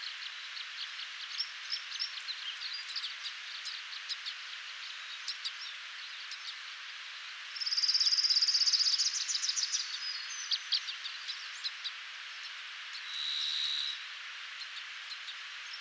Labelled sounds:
Red Crossbill (Loxia curvirostra)
- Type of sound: call